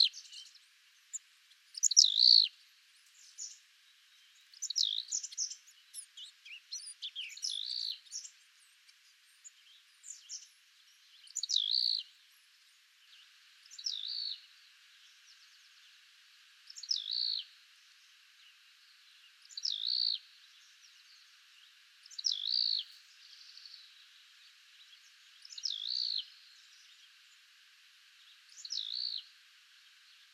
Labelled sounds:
Mexican Chickadee (Poecile sclateri)